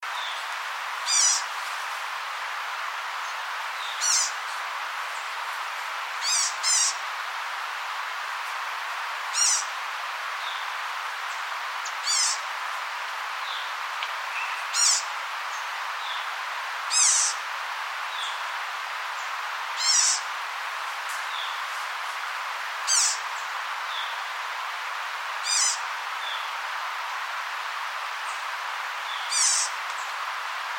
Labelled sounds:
Slaty Antwren (Myrmotherula schisticolor)
- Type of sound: song
- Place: San Isidro - Andes, Venezuela
- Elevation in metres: 1500
- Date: 2010-04-12 00:00